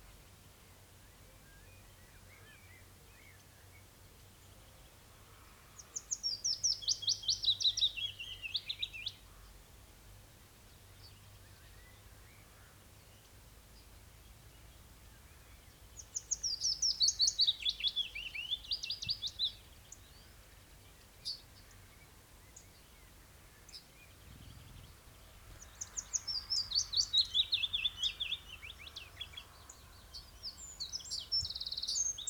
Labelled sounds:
Willow Warbler (Phylloscopus trochilus)
- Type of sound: song